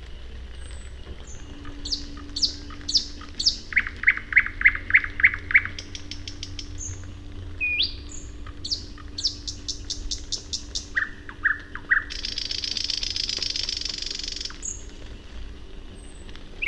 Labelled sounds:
Thrush Nightingale (Luscinia luscinia)
- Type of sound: song